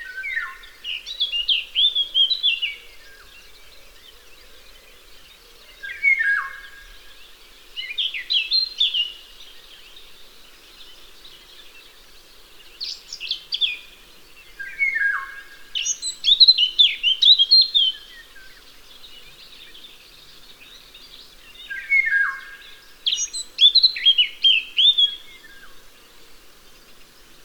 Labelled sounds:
Eurasian Golden Oriole (Oriolus oriolus)
- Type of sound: song